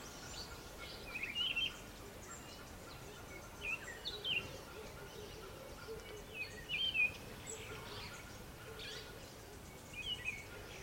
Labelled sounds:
Cape Robin-Chat (Cossypha caffra)
- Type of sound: song
- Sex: female, male
- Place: Rift Valley Resort, Lake Naivasha, Kenya
- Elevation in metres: 2100
- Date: 2014-12-09 07:00